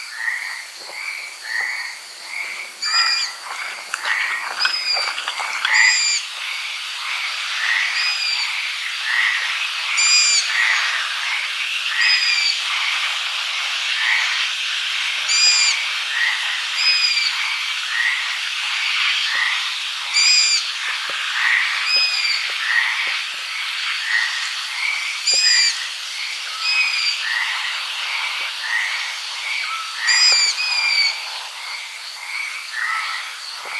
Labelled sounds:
Long-eared Owl (Asio otus)
- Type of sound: begging call